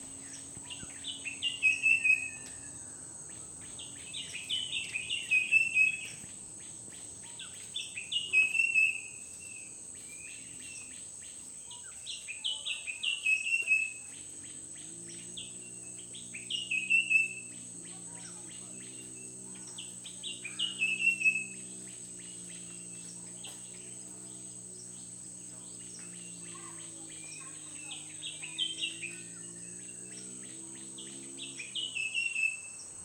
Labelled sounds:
Puvel's Illadopsis (Illadopsis puveli)
- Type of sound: song
- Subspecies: puveli
- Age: adult
- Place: Offinso Forest, Ghana
- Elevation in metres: 300
- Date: 2021-10-31 10:00